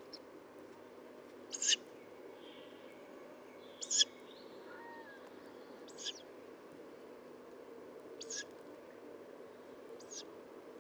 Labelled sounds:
Ural Owl (Strix uralensis)